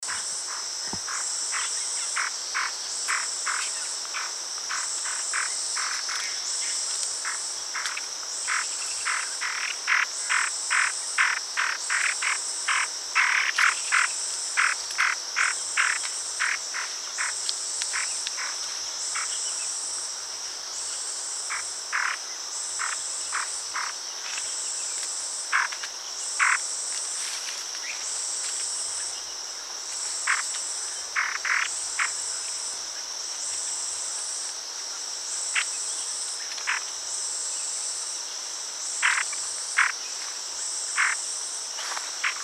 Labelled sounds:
Chestnut-crowned Laughingthrush (Trochalopteron erythrocephalum)
- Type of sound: call
- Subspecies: nigrimentum
- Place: Yongkala Highway at 2200m, Bhutan
- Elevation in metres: 2200
- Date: 2019-11-16 11:09